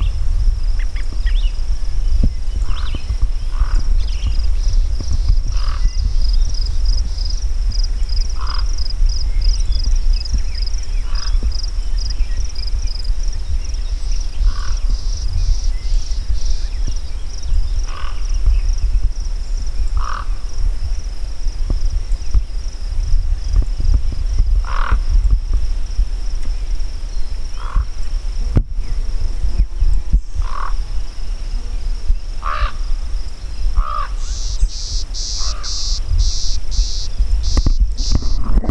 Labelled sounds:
Clay-colored Sparrow (Spizella pallida)
- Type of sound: song